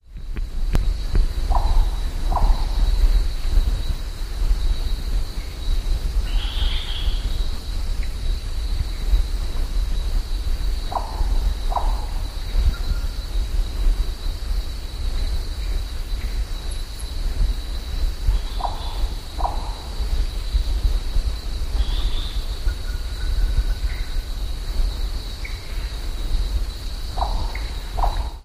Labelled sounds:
Cinnabar Boobook (Ninox ios)
- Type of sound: song
- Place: Gunung Rorekautimbu, Central Sulawesi, Indonesia
- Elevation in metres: 2200
- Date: 2009-12-07 20:00